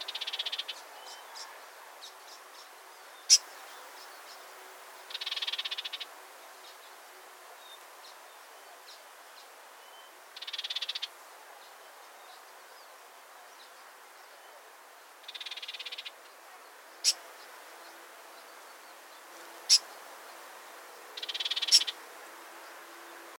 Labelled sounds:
Arabian Warbler (Curruca leucomelaena)
- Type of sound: call